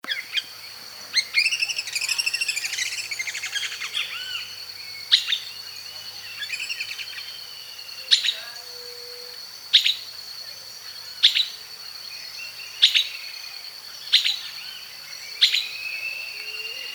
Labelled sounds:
Streaked Flycatcher (Myiodynastes maculatus)
- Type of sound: call
- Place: Reserva Ecológica de Guapi Açu (REGUA), RJ, Brazil
- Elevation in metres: 30
- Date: 2017-10-27 07:00